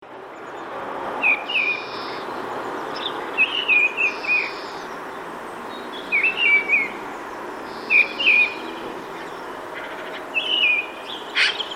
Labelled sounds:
Mistle Thrush (Turdus viscivorus)
- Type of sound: song
- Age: adult
- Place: Franche, Worcestershire, England, United Kingdom
- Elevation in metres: 50
- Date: 2021-02-17 07:00
- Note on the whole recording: no filtering singing from tall evergreen background road traffic